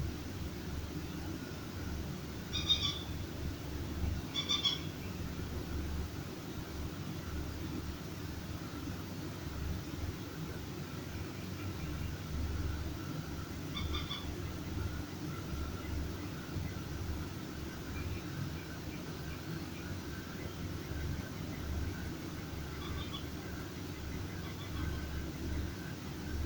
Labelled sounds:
Common Moorhen (Gallinula chloropus)
- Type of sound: nocturnal flight call
- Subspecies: chloropus
- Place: Cuenca Alta del Manzanares (near Soto del Real), Madrid, Comunidad de Madrid, Spain
- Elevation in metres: 950
- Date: 2020-04-09 03:00